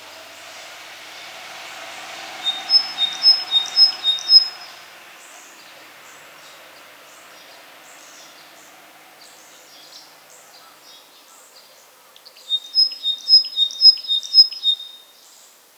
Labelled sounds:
Forest Wagtail (Dendronanthus indicus)
- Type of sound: song